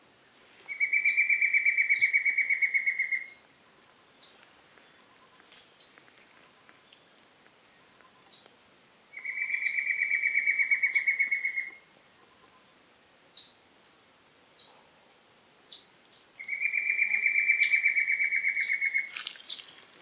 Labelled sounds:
Tapajos Fire-eye (Pyriglena similis)
- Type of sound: song
- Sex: male
- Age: adult
- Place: Sinop, Cascalheiras - Mato Grosso, Brazil
- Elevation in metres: 340
- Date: 2022-09-18 8:21
- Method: in the hand